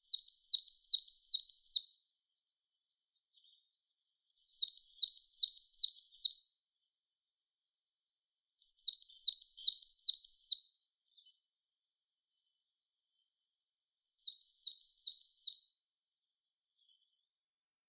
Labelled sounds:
Coal Tit (Periparus ater)
- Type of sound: song